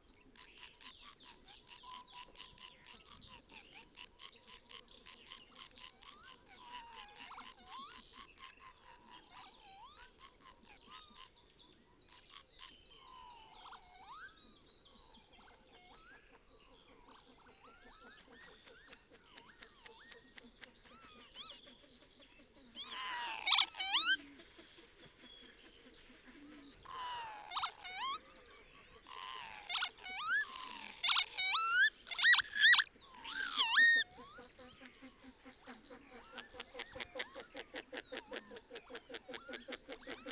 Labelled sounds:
Northern Lapwing (Vanellus vanellus)
- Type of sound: song